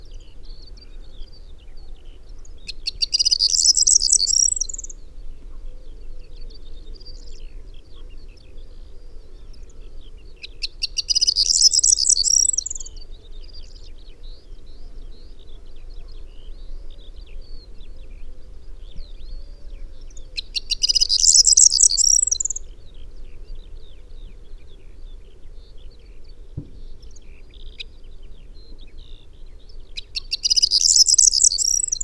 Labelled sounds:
Corn Bunting (Emberiza calandra)
- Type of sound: song
- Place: Ryedale District (near Helperthorpe), North Yorkshire, England, United Kingdom
- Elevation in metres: 80
- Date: 2010-07-31 06:02